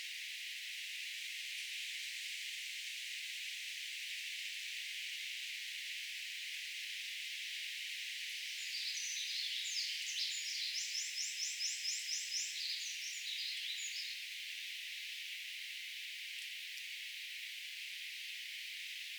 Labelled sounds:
Olive-backed Pipit (Anthus hodgsoni)
- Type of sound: song